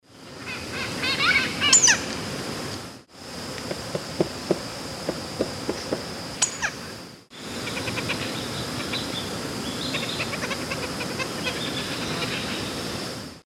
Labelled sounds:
Cream-backed Woodpecker (Campephilus leucopogon)
- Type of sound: call
- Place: Jujuy: 4 km WNW monolith in PN Calilegua, Argentina
- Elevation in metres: 1500
- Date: 2000-02-05 19:00
- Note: Tape ref. (A 20-28, 33-39, 41-47)